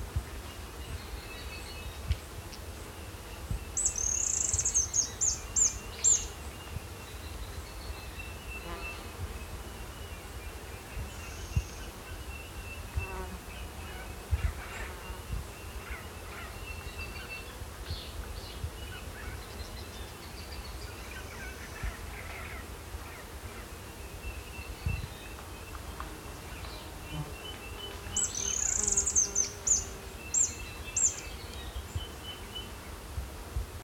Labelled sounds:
Black-capped Tyrannulet (Phyllomyias nigrocapillus)